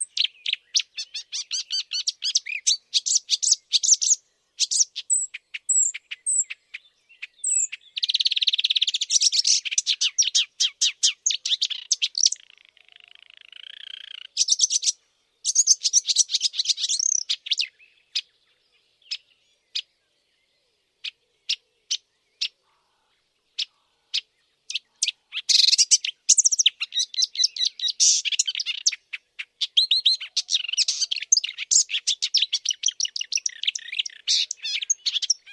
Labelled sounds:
Marsh Warbler (Acrocephalus palustris)
- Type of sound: song